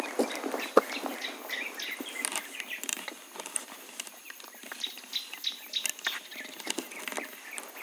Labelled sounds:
Green-backed Camaroptera (Camaroptera brachyura)
- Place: Rubanda (near Luhizha), Rubanda, Mkoa wa Magharibi, Uganda
- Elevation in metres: 2300
- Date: 2023-05-04 08:00